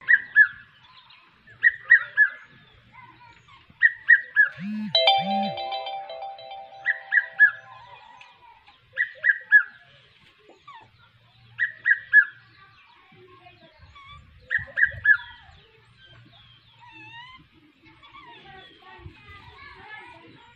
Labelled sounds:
Red-chested Cuckoo (Cuculus solitarius)
- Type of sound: song
- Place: Mandegee farm, oloitoktok, Kenya
- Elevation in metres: 1500
- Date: 2020-12-08 16:27